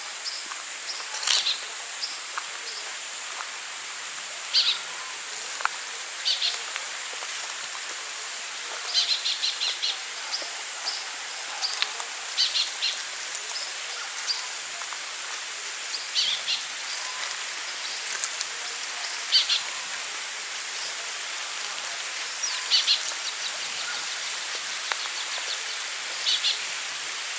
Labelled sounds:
Caqueta Seedeater (Sporophila murallae)
- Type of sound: call